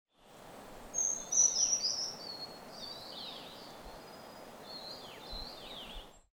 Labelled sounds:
Taiwan Cupwing (Pnoepyga formosana)
- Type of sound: song
- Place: Wuling Recreation Area, Shei-pa National Park, Taiwan
- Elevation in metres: 2200
- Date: 2010-06-22 09:20